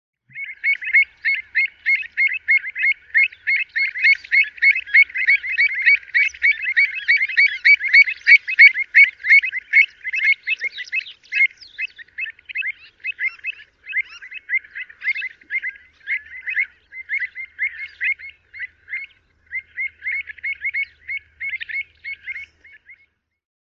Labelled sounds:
Pied Avocet (Recurvirostra avosetta)
- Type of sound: call
- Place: Häljaröd, Skåne County, Sweden
- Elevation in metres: 0
- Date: 2014-04-27 20:00